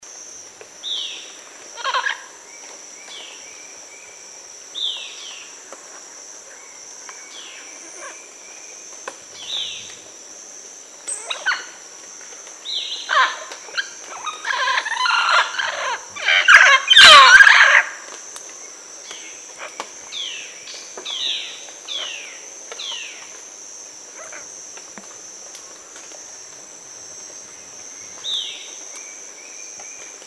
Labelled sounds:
Euler's Flycatcher (Lathrotriccus euleri)
- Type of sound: song
- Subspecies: bolivianus
- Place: Guajará-Mirim, RO. Rio Pakaás Novos, Brazil
- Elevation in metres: 120
- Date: 2003-03-29 07:51